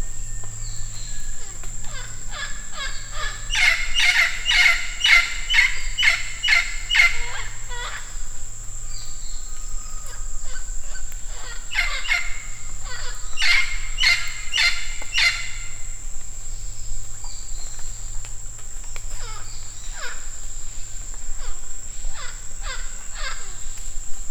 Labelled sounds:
Southern Mealy Amazon (Amazona farinosa)
- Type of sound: song